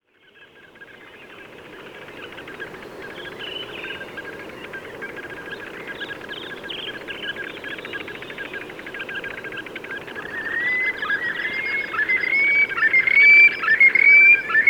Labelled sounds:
Terek Sandpiper (Xenus cinereus)
- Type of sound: song
- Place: Ransarluspen, Vilhelmina Municipality, Västerbottens län, Sweden
- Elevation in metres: 600
- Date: 2021-06-16 22:34